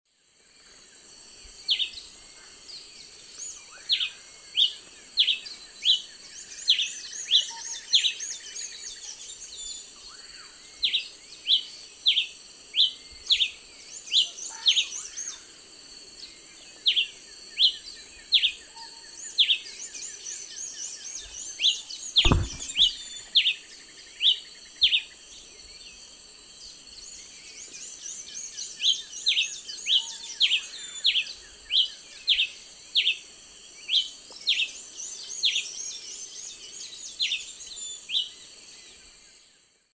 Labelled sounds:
Masked Crimson Tanager (Ramphocelus nigrogularis)
- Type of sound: song
- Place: Orellana: Laguna Añangu ('Napo Wildlife Center'), s-bank Río Napo, Ecuador
- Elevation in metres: 230